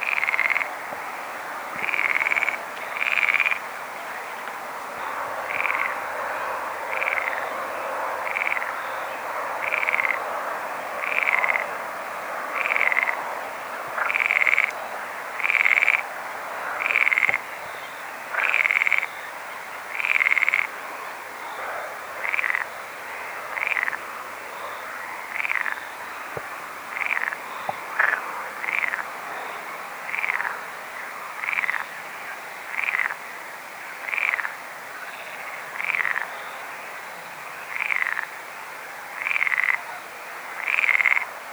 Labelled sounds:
Iberian Green Frog (Pelophylax perezi)
- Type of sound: advertisement call